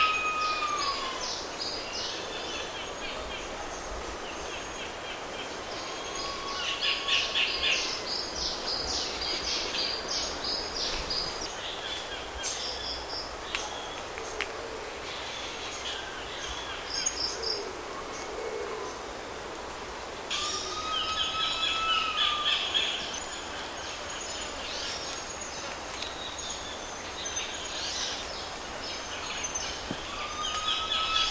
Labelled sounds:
Philippine Megapode (Megapodius cumingii)